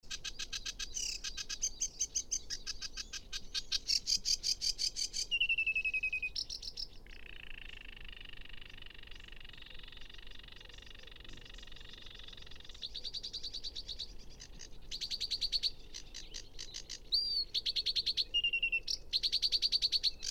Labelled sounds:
Sedge Warbler (Acrocephalus schoenobaenus)
- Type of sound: song
- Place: Mariestad Municipality, Västra Götalands län, Sweden
- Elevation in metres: 50
- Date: 2019-06-04 23:30